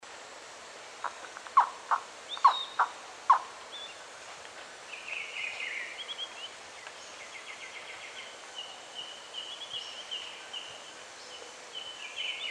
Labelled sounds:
Manu Antbird (Cercomacra manu)
- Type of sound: song
- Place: Parque Estadual Chandless, Santa Rosa do Purus, Acre, Brazil
- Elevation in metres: 220
- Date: 2008-08-08 13:30
- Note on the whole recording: DCB 631-4B